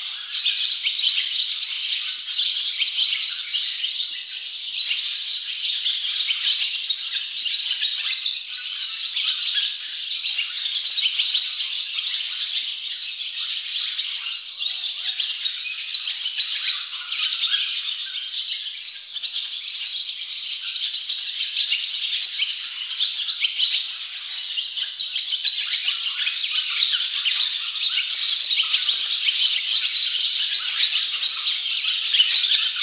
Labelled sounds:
Barn Swallow (Hirundo rustica)